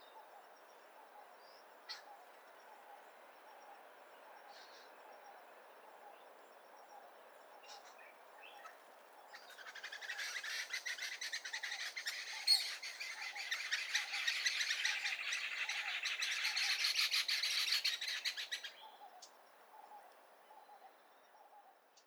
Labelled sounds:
Brown Babbler (Turdoides plebejus)
- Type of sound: call